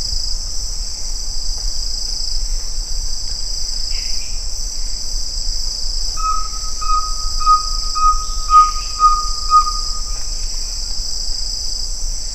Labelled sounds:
Rusty-belted Tapaculo (Liosceles thoracicus)
- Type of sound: song